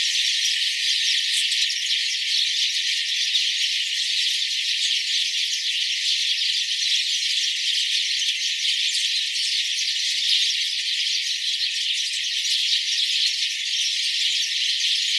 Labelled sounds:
Eurasian Tree Sparrow (Passer montanus)